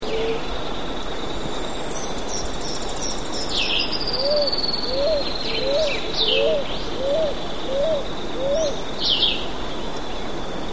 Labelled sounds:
Rusty-vented Canastero (Asthenes dorbignyi)
- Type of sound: song
- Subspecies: consobrina
- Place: Along road down to the Río Khatu; near Inquisivi, La Paz, Bolivia
- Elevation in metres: 2050
- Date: 1994-02-02 7:15